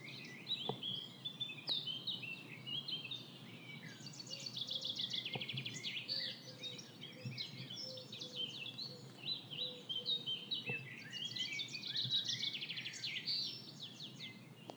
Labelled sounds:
Eurasian Blackcap (Sylvia atricapilla)